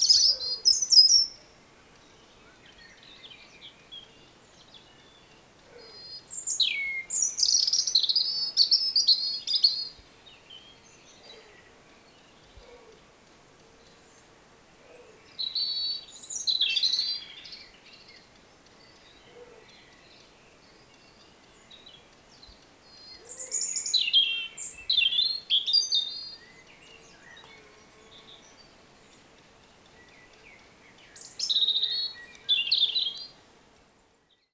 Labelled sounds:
European Robin (Erithacus rubecula)
- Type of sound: song